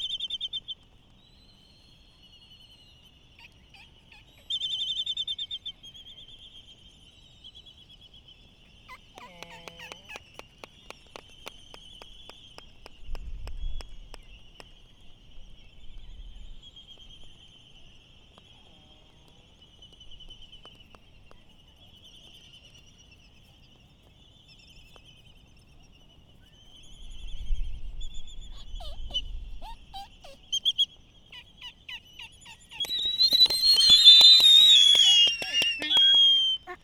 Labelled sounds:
Laysan Albatross (Phoebastria immutabilis)